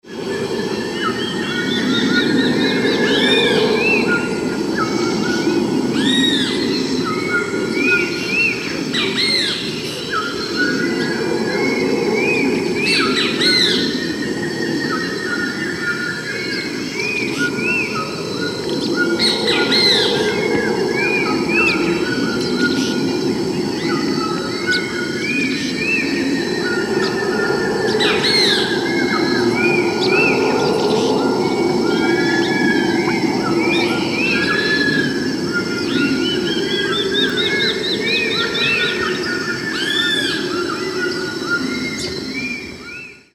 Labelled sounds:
Olivaceous Woodcreeper (Sittasomus griseicapillus)
- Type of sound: song
- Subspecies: amazonus
- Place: Orellana: Laguna Añangu ('Napo Wildlife Center'), s-bank Río Napo, Ecuador
- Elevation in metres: 230
- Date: 1995-12-13 06:50